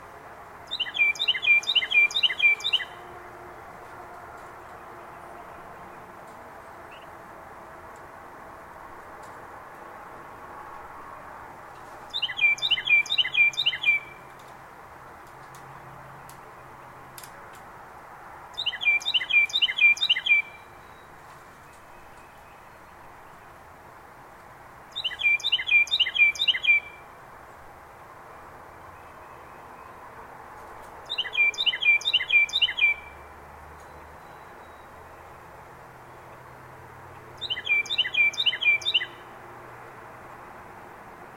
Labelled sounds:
Carolina Wren (Thryothorus ludovicianus)
- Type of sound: song
- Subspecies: ludovicianus
- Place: Yard, Croton, New York, United States
- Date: 2014-04-21 08:00